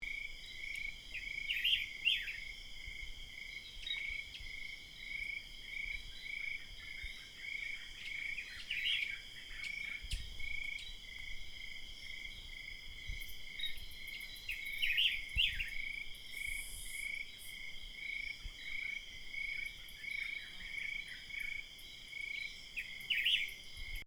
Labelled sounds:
Red-tailed Greenbul (Criniger calurus)
- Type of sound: song
- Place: Gran Caldera de Luba (Acampamento Norte y Senderos), Equatorial Guinea
- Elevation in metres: 1100
- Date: 2016-01-26 16:30
- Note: Bird calling in the subcanopy of montane forest. eBird checklist